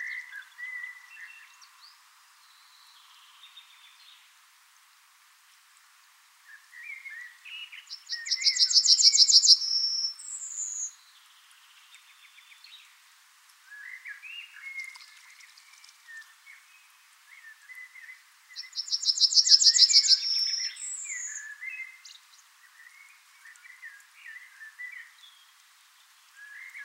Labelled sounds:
Yellowhammer (Emberiza citrinella)
- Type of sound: song